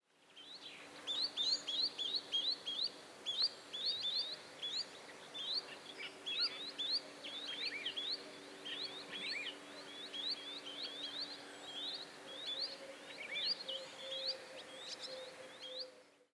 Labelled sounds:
Barn Swallow (Hirundo rustica)
- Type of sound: flight call
- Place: Gmina Goniądz (near Wroceń), Powiat moniecki, Podlaskie, Poland
- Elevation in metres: 120
- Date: 2021-07-15 05:25